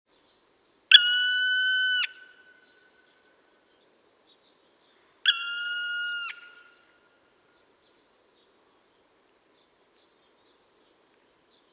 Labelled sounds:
Black Woodpecker (Dryocopus martius)
- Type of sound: call
- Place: Tivedens National Park, Västergötland, Sweden
- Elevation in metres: 170
- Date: 2014-07-15 06:45